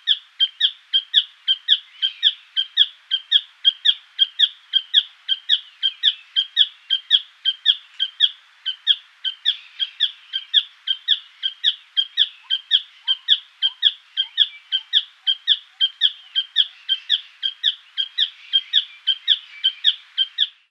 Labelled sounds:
Magellanic Tapaculo (Scytalopus magellanicus)
- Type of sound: song